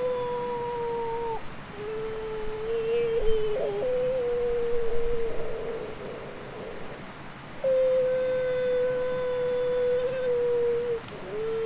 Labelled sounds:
Magenta Petrel (Pterodroma magentae)
- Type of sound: call